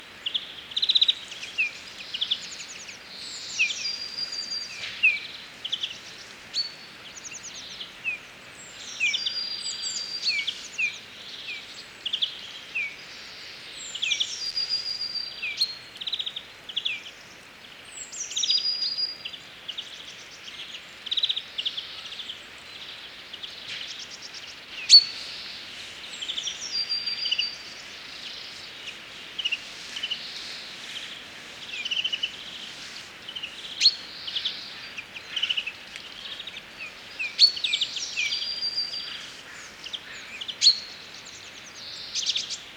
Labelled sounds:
Eurasian Bullfinch (Pyrrhula pyrrhula)
- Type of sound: call
- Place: Moholt, Trondheim, Trøndelag, Norway
- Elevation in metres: 40
- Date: 2024-03-15 10:30